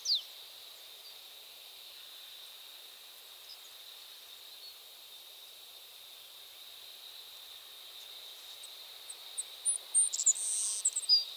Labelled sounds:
Savannah Sparrow (Passerculus sandwichensis)